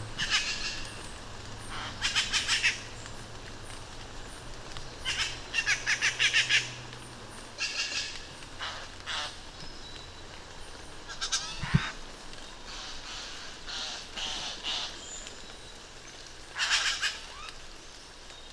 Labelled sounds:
Tufted Jay (Cyanocorax dickeyi)
- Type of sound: begging call, call
- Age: adult, juvenile
- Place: Concordia Municipality, Sinaloa, Mexico
- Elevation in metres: 2000
- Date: 2020-07-09 19:30